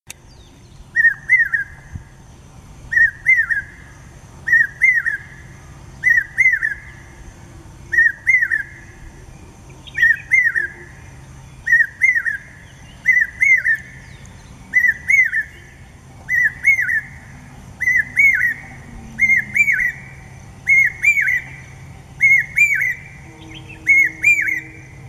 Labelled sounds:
Common Hawk-Cuckoo (Hierococcyx varius)
- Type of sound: call, song
- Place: Manipal, India
- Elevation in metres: 100
- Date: 2013-05-31 07:30